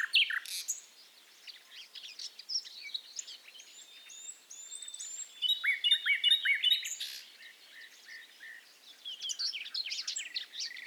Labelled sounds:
Common Nightingale (Luscinia megarhynchos)
- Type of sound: song